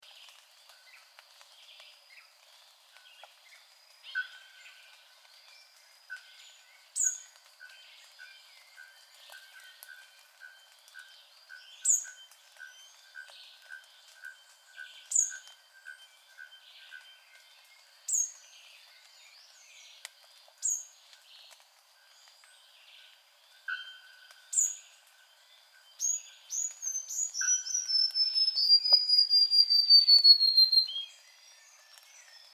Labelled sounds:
White-rimmed Warbler (Myiothlypis leucoblephara)
- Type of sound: call
- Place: São Luiz do Paraitinga, São Paulo, Brazil
- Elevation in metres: 1000
- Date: 2011-11-12 18:30